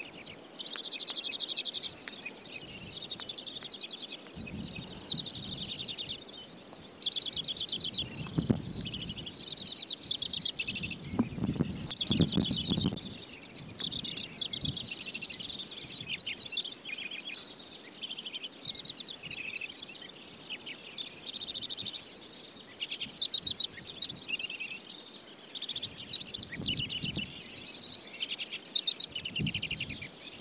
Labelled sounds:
Melodious Lark (Mirafra cheniana)